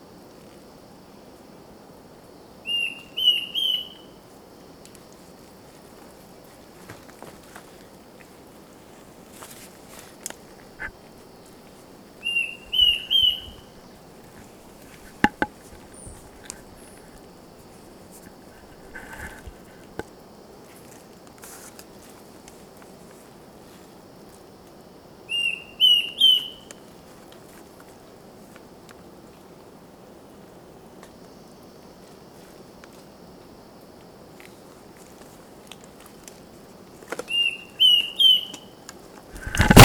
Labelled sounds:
Cundinamarca Antpitta (Grallaria kaestneri)
- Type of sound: song